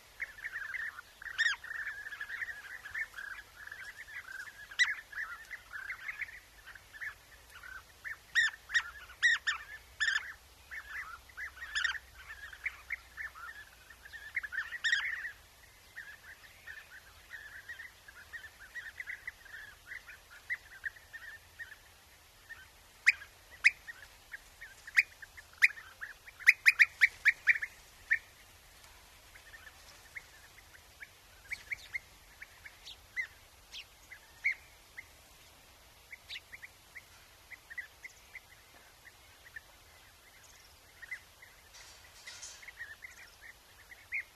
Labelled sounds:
European Bee-eater (Merops apiaster)